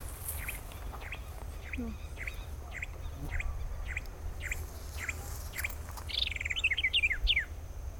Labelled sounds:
White-rumped Tanager (Cypsnagra hirundinacea)
- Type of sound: call, song
- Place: Botucatu, São Paulo, Brazil
- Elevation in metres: 850
- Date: 2019-04-13 10:30